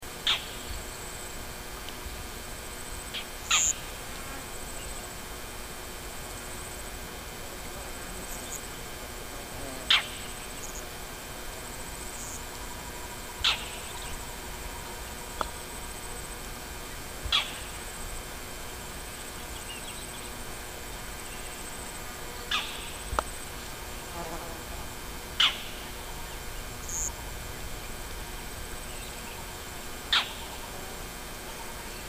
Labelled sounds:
Indochinese Roller (Coracias affinis)
- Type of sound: call
- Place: Sorng Rokavorn Community Forest, Oddar Meanchey Province, Cambodia
- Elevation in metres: 60
- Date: 2010-11-23 16:30